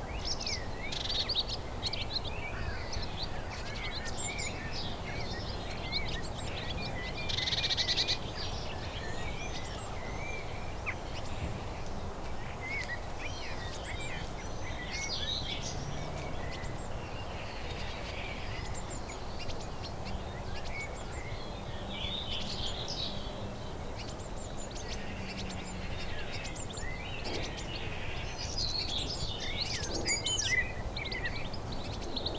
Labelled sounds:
Eurasian Blue Tit (Cyanistes caeruleus)
- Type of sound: call